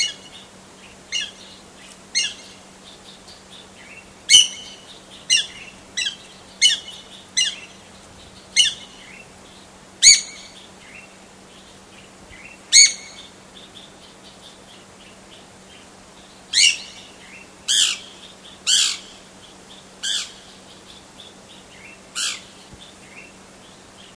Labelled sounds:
Piapiac (Ptilostomus afer)
- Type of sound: call